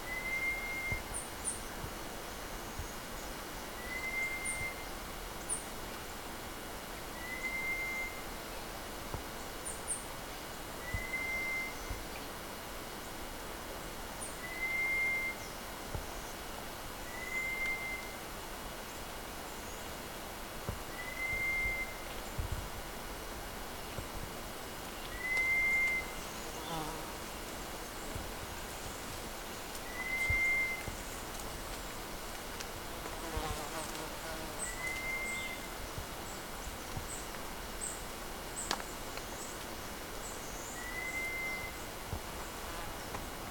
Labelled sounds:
Bicolored Antpitta (Grallaria rufocinerea)
- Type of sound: call